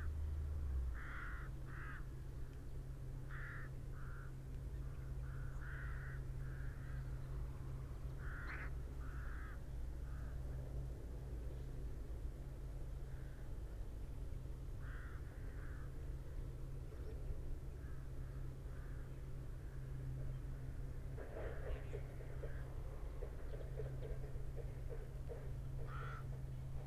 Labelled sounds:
Rook (Corvus frugilegus)